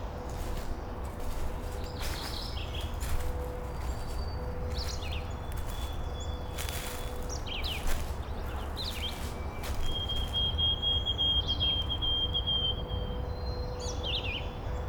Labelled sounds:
White-throated Sparrow (Zonotrichia albicollis)
- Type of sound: song